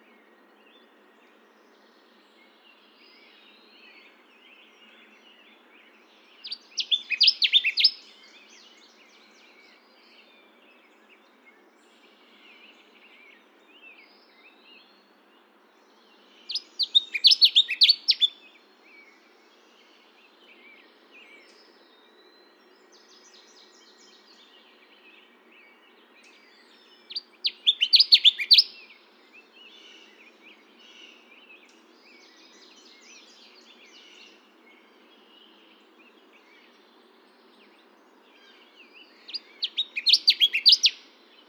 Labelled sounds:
Connecticut Warbler (Oporornis agilis)
- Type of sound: song